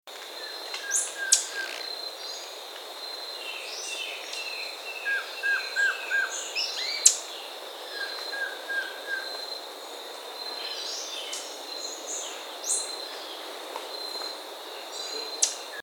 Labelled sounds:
Fulvous-headed Tanager (Thlypopsis fulviceps)
- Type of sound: call
- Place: Parque Nacional Yacambú, Lara, Venezuela
- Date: 2007-01-13 07:20